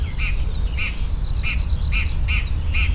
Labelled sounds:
Red-backed Shrike (Lanius collurio)
- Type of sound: call
- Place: Arrondissement de Poitiers (near Liniers), Vienne, Nouvelle-Aquitaine, France
- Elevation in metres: 120
- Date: 2023-06-23 08:00